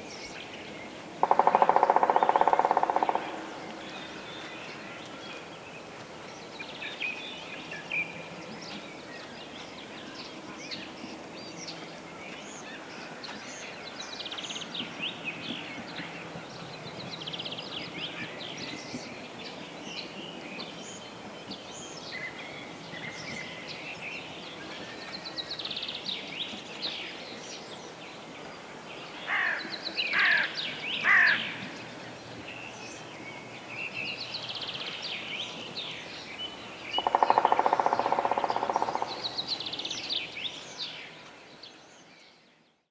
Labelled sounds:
Black Woodpecker (Dryocopus martius)
- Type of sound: drumming